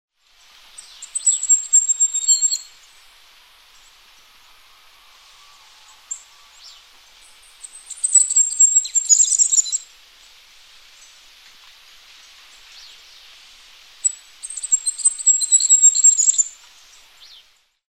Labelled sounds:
Masked Flowerpiercer (Diglossa cyanea)
- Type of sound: song
- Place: Colonia Tovar area, Aragua, Venezuela
- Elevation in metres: 1800
- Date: 1997-03-01 08:00
- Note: ID certainty 100%. (Archiv. tape 53 side B track 13 seq. A)